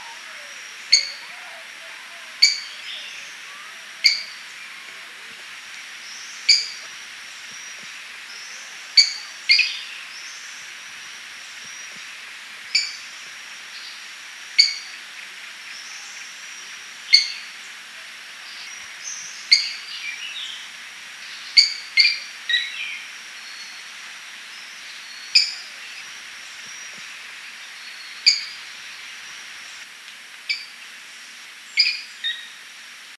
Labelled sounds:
White-bellied Tody-Tyrant (Hemitriccus griseipectus)